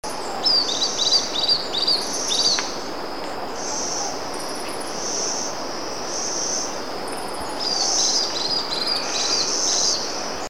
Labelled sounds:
Lemon-browed Flycatcher (Conopias cinchoneti)
- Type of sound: song?
- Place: above La Cumbre, Rio San Francisco drainage, Cajamarca, Peru
- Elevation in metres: 1800
- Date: 2006-12-05
- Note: ID by Dan Lane